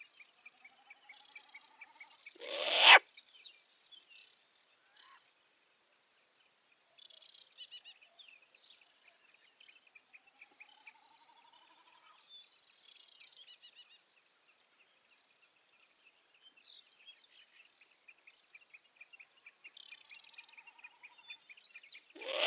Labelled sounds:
Short-eared Owl (Asio flammeus)
- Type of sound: alarm call, call
- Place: Lawki Swamp, Biebrza NP, Gm. Trzcianne, moniecki, podlaskie, Poland
- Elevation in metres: 100
- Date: 2020-06-21 3:50
- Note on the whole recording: open swamp, automatic record, probably adult female